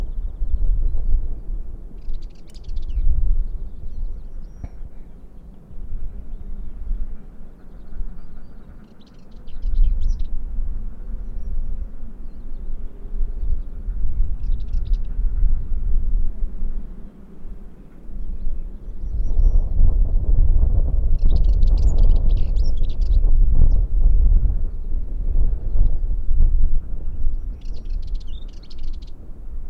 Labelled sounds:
Rüppell's Warbler (Curruca ruppeli)
- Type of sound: flight call, song
- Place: Foça, Izmir, Turkey
- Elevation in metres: 340
- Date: 2013-04-19 08:00